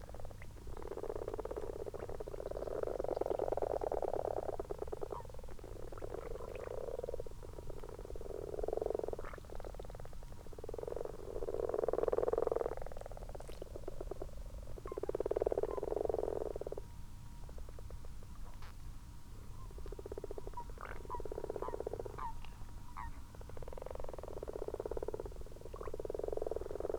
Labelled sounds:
Common Frog (Rana temporaria)
- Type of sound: advertisement call